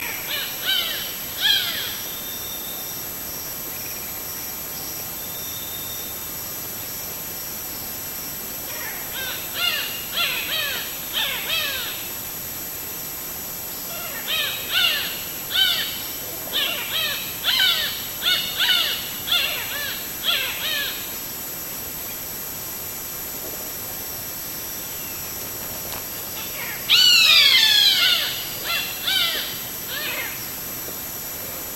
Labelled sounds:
Slender-billed Kite (Helicolestes hamatus)
- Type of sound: call, song
- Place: Lábrea, Amazonas, Brazil
- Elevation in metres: 70
- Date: 2014-05-26 08:30
- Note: 4 individuals interacting, sometimes chasing each other